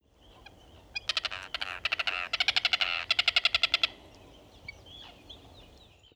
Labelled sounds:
Common Tern (Sterna hirundo)
- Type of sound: call
- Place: Vithatten, Skellefteå, Västerbottens län, Sweden
- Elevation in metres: 320
- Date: 2019-05-20 16:00